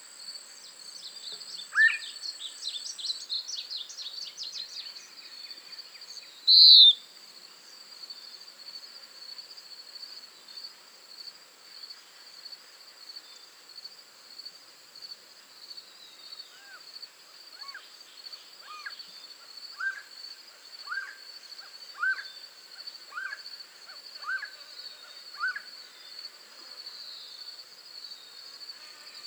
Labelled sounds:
Elegant Quail (Callipepla douglasii)